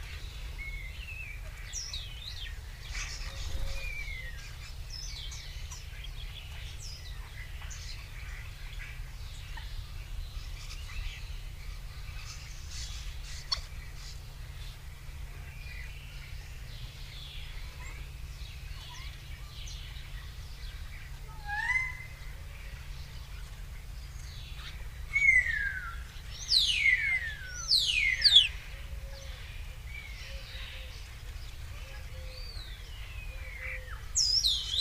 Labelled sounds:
Spotless Starling (Sturnus unicolor)